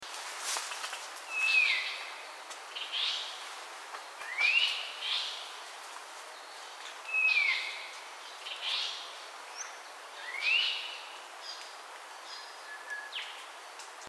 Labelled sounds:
Black-bellied Cuckooshrike (Edolisoma montanum)
- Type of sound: song
- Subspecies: montanum
- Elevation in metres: 2700
- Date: 2013-07-24 10:53